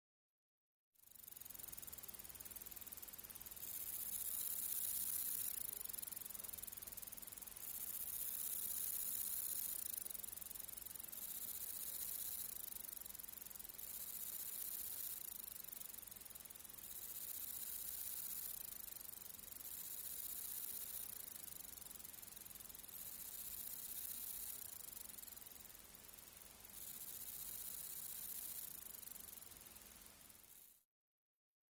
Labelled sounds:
Eurasian meadow katydid (Conocephalus dorsalis)
- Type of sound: song
- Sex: male
- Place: Viersen (near Brüggen), Düsseldorf, Nordrhein-Westfalen, Germany
- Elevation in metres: 50
- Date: 1993-09-04 20:00